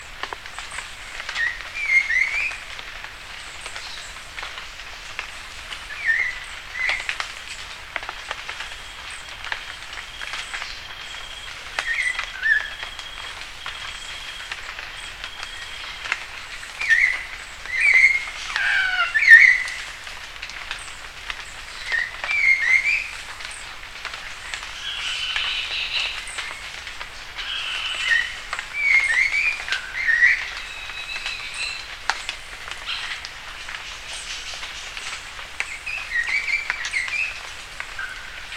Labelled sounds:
Blue-bellied Parrot (Triclaria malachitacea)
- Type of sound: call
- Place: Ubatuba - Folha Seca road, Sao Paulo, Brazil
- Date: 2004-07-23 08:30
- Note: ID certainty 100%. (Archiv. tape 322 side A track 1 seq. A)